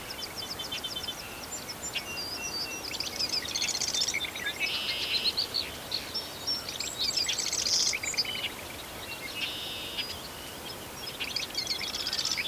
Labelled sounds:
Marsh Wren (Cistothorus palustris)
- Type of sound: song